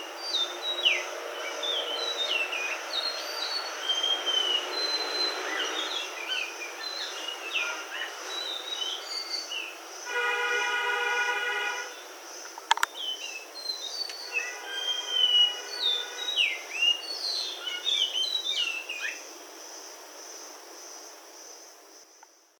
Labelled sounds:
Blue Whistling Thrush (Myophonus caeruleus)
- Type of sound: song